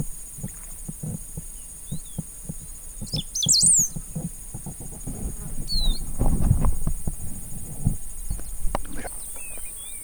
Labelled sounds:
Ibera Seedeater (Sporophila digiacomoi)
- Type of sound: song